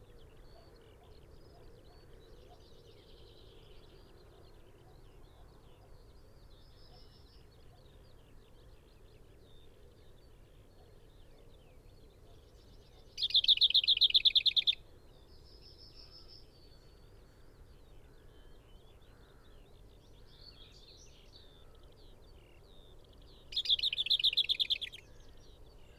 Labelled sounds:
Lesser Whitethroat (Curruca curruca)
- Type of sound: song